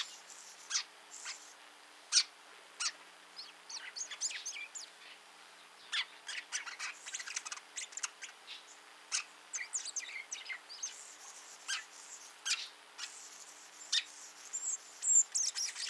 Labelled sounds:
Canyon Towhee (Melozone fusca)